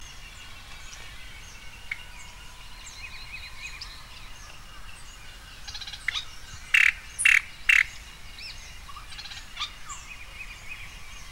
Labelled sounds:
Ochre-faced Tody-Flycatcher (Poecilotriccus plumbeiceps)
- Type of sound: call, song
- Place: Intervales National Park, Sao Paulo, Brazil
- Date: 2004-08-05 07:45
- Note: ID certainty 100%. (Archiv. tape 330 side B track 22 seq. A)